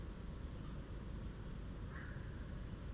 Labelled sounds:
Black-crowned Night Heron (Nycticorax nycticorax)
- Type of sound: nocturnal flight call
- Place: Saint-Junien, Haute-Vienne, Nouvelle-Aquitaine, France
- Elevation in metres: 220
- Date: 2022-04-06 01:52